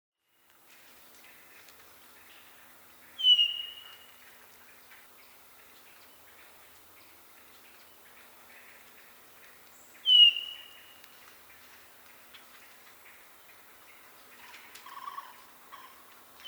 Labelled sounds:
Hermit Thrush (Catharus guttatus)
- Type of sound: call
- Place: Congaree National Park (near Gadsden), Richland County, South Carolina, United States
- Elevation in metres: 50
- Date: 2014-11-10 08:05
- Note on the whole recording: call from swamp, I saw it high in a tree as it got closer to me at end of recording